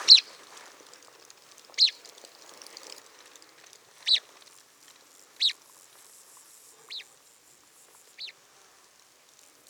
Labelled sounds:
Richard's Pipit (Anthus richardi)
- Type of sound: flight call
- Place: Tsagaan Burgaasanii Hüryee, Zereg, Khovd, Mongolia
- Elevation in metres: 1100
- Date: 2022-09-02 17:30